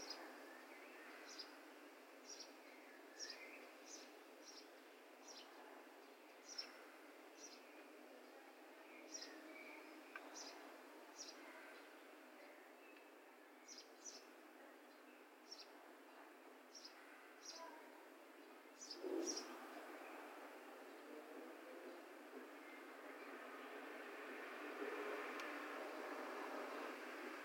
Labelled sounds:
House Sparrow (Passer domesticus)